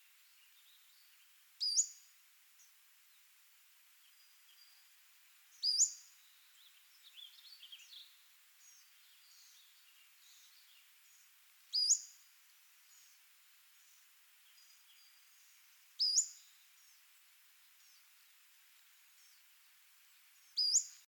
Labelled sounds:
Pacific-slope Flycatcher (Empidonax difficilis)
- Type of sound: male position notes